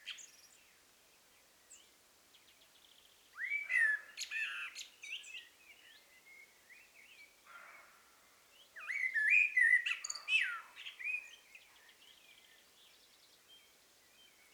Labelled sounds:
Common Blackbird (Turdus merula)
- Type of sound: song